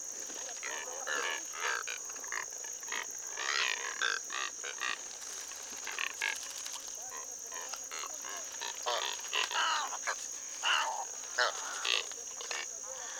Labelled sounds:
Neotropic Cormorant (Nannopterum brasilianum)
- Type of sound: call
- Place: El Arrozal, Hidalgotitlán Municipality, Veracruz, Mexico
- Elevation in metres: 10
- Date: 2021-01-21 11:30
- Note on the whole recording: wildtronics mono amplified TAscam Dr05 a roost site with around 60 birds